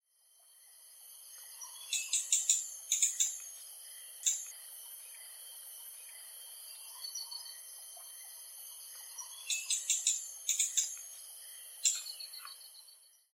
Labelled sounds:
Chinese Blue Flycatcher (Cyornis glaucicomans)
- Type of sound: alarm call
- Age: adult
- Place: Bukit Wang, Kedah, Malaysia
- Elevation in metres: 130
- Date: 2022-03-16 11:00